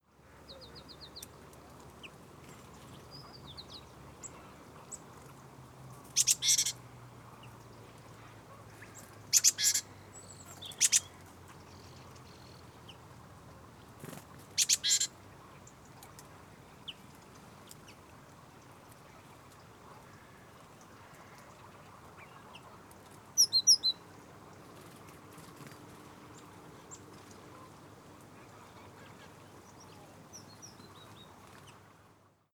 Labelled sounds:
Great Tit (Parus major)
- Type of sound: alarm call, call
- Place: Yumurtalık Lagünleri Milli Parkı (Halep çamı ormanı), Adana, Turkey
- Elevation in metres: 0
- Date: 2020-12-13 14:30